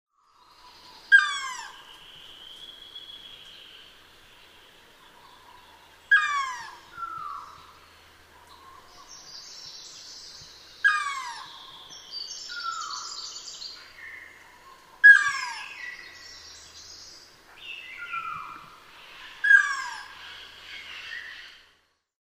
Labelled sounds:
Red-breasted Coua (Coua serriana)
- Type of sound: call
- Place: Andasibe-Mantadia National Park, Toamasina, Madagascar
- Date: 2012-10-25 09:00